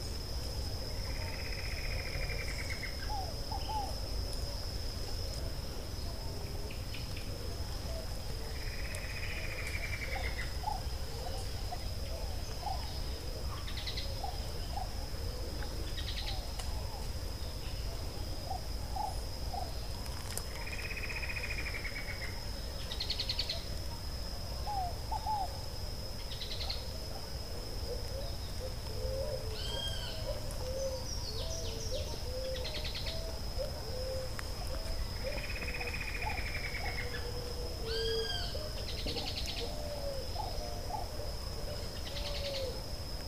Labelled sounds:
Black-capped Antwren (Herpsilochmus atricapillus)
- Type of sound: call, song
- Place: Reserva do Setor Sítio de Recreio Caraíbas-Goiânia, Goiás, Brazil
- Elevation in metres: 750
- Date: 2024-03-06 6:58
- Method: in the hand